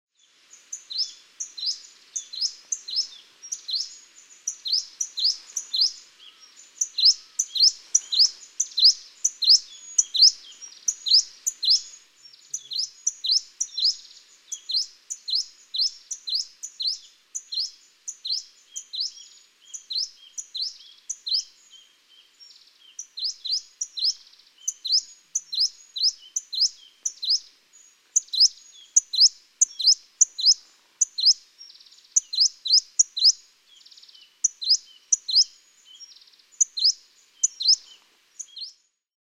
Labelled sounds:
Western Crowned Warbler (Phylloscopus occipitalis)
- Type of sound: Call
- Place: Chopta, Kedarnath NP, Uttarakhand, India
- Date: 2019-04-18 10:00